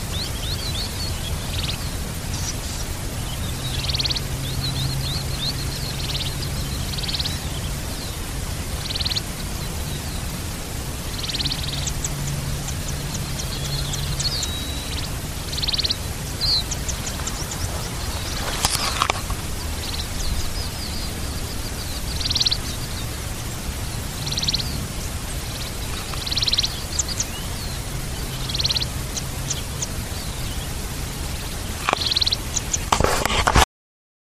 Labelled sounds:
Grey-backed Cisticola (Cisticola subruficapilla)
- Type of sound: song